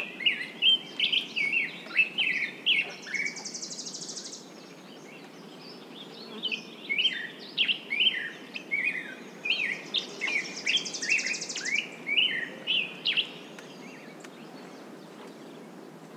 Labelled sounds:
Black-headed Grosbeak (Pheucticus melanocephalus)
- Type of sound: song